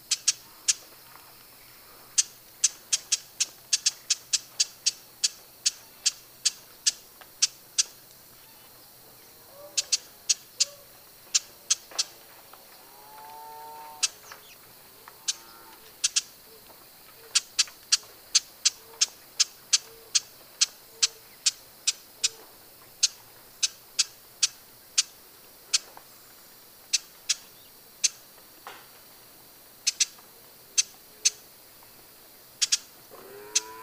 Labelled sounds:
Ruby-crowned Kinglet (Corthylio calendula)
- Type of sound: call